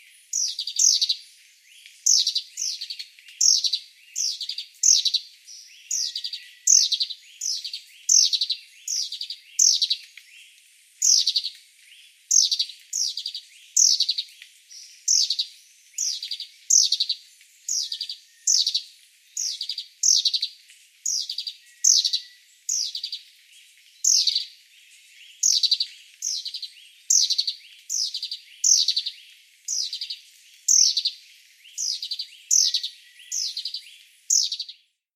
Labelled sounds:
Mountain Wren (Troglodytes solstitialis)
- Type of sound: call
- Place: Mindo, Pichincha, Ecuador
- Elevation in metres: 1200
- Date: 2015-02-03 06:30